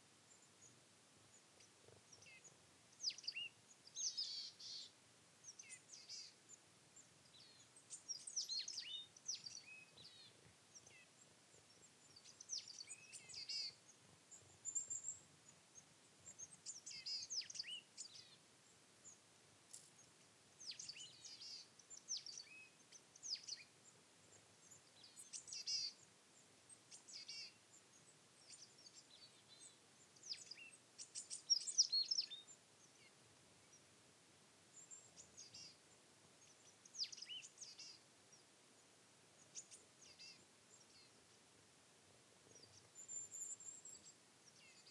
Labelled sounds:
Boreal Chickadee (Poecile hudsonicus)
- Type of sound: call